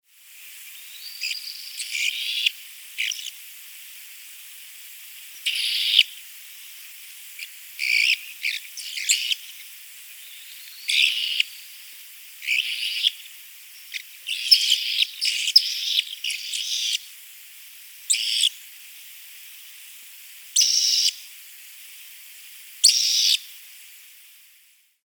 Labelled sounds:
Straight-billed Earthcreeper (Ochetorhynchus ruficaudus)
- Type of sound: song
- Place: Canadon de La Buitrera, Piedra Parada, Chubut, Argentina
- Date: 1999-07-09